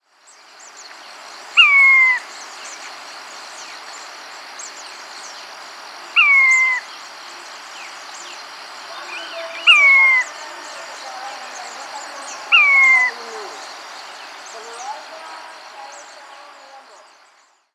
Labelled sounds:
King Quail (Synoicus chinensis)
- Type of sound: song
- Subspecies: lineatus
- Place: Gunung Ambang, Sulawesi, Indonesia
- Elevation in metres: 1250
- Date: 2023-07-29 06:59